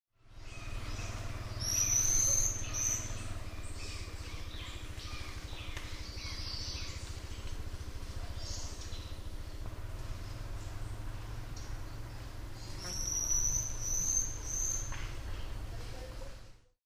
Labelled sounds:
Eye-ringed Flatbill (Rhynchocyclus brevirostris)
- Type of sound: call
- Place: PN Tikal, Petén, Guatemala
- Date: 2024-02-19 11:00